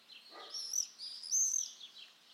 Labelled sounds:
Common Swift (Apus apus)
- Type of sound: flight call
- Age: adult
- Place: Gmina Jerzmanowa (near Jaczów), Powiat głogowski, Dolnośląskie, Poland
- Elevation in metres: 130
- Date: 2023-06-26 13:20
- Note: village church